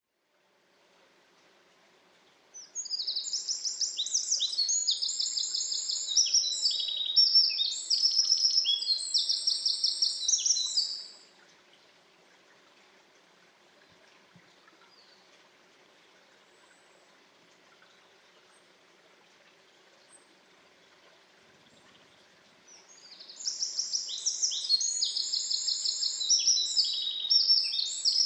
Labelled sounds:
Eurasian Wren (Troglodytes troglodytes)
- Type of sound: song
- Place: Kåddis, Umeå, Västerbottens län, Sweden
- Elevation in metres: 60
- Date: 2023-07-22 07:00